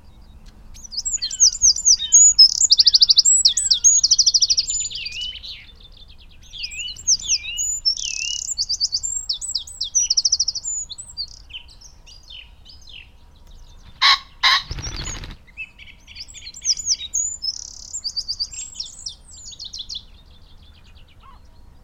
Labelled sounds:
Common Chaffinch (Fringilla coelebs)